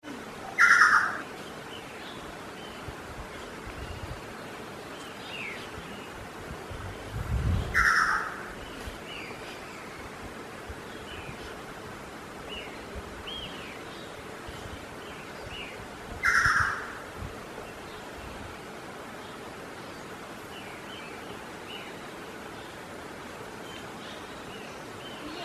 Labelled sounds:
Chucao Tapaculo (Scelorchilus rubecula)
- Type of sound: song
- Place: Cunco, Cautín, Araucanía, Chile
- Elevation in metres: 340
- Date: 2019-11-02 09:30